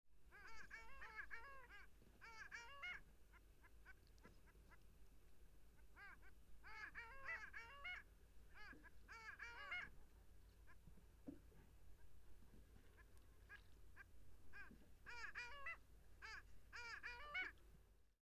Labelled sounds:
Long-tailed Duck (Clangula hyemalis)
- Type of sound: song
- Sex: male
- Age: adult
- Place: Greifswalder Oie, Mecklenburg-Vorpommern, Germany
- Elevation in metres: 10
- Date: 2020-01-24 13:30
- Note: Two displaying males